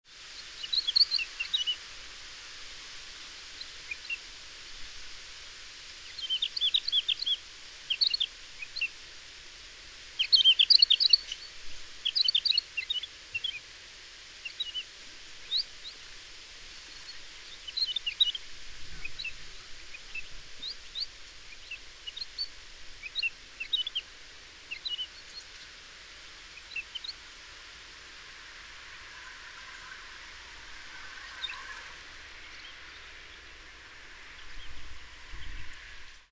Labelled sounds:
Woodlark (Lullula arborea)
- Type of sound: autumn subsong, song
- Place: Gmina Sztutowo (near Groszkowo), Nowy Dwór Gdański County, Pomeranian Voivodeship, Poland
- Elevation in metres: 0
- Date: 2014-10-06 16:00
- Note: Two birds was singing in the flight and on the ground - birds looks like adults